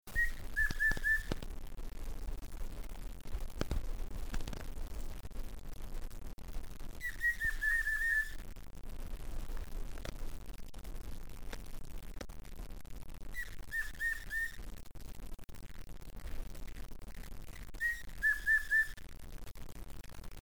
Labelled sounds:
Bay Antpitta (Grallaria capitalis)
- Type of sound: song
- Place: Paty trail, Huanuco, Peru
- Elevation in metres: 2500
- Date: 2003-07-04